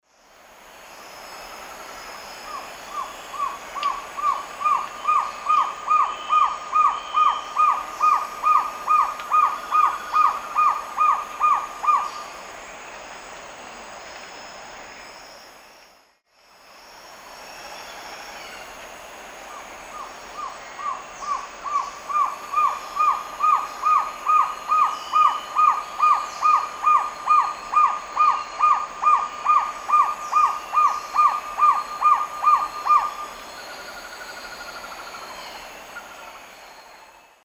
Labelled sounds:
Choco Trogon (Trogon comptus)
- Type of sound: call, song
- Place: Esmeraldas: Playa de Oro, foothill zone ca. 7 km E of village, Río Santiago, Ecuador
- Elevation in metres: 150
- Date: 1997-05-06
- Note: Moore et al. 2013: Bird Sounds of Ecuador DVD Interval greatly shortened